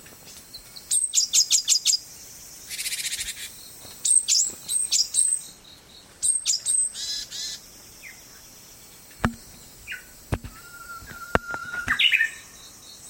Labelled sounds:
Japanese Tit (Parus minor)
- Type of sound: alarm call